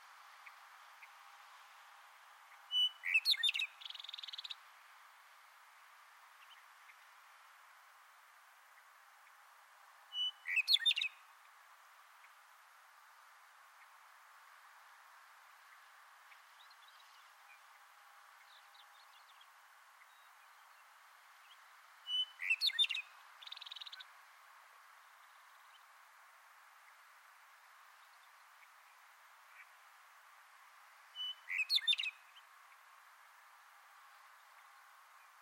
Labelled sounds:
Western Meadowlark (Sturnella neglecta)
- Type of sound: call, song
- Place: Port Allen Airport (near Hanapepe), Kauai County, Hawaii, United States
- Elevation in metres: 10
- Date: 2015-01-10 17:30